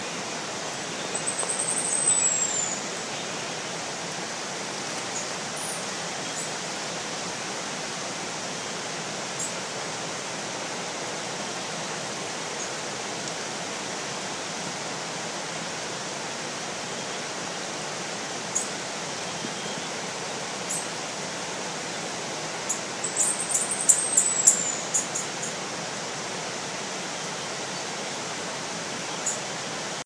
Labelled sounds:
Green-and-black Fruiteater (Pipreola riefferii)
- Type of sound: song
- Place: Cerro Negro, vía Florencia-Suaza, Colombia
- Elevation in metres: 2300
- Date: 2015-05-21 17:30